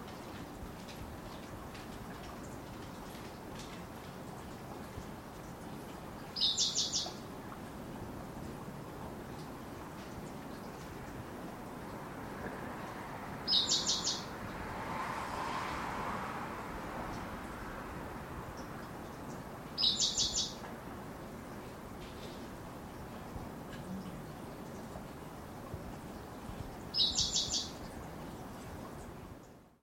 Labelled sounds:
Spotted Towhee (Pipilo maculatus)
- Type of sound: call